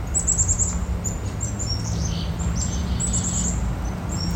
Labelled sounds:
Black-capped Chickadee (Poecile atricapillus)
- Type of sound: alarm call, call, song
- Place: Burlington, Chittenden County, Vermont, United States
- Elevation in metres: 70
- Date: 2020-12-29 14:21
- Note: This recording was made in an urban area. The birds were across the street from me, seemingly high up in some ornamental trees. Though I didn't see them, these chickadees seemed quite agitated. I'm not sure if they were reacting to me, some people walking by them, or something else, though. The weather was mostly clear, though I can't remember with any precision. The lighting conditions were typical of a mid-afternoon Burlington day in winter. I modified this recording by removing a significant amount of noise and boosting its volume, both in Audacity